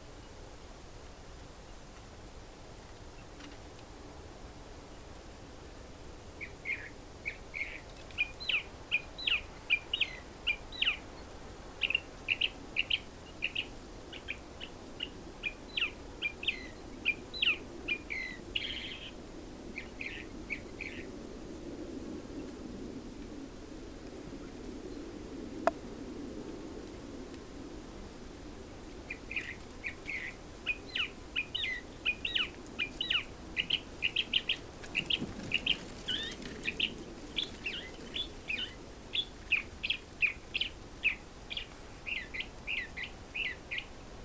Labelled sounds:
California Thrasher (Toxostoma redivivum)
- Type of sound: song